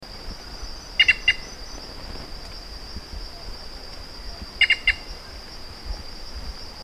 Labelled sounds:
White-naped Jay (Cyanocorax cyanopogon)
- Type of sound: call
- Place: Canaã dos Carajás, Canaã dos Carajás, Pará, Brazil
- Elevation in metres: 240
- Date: 2015-02-01 08:00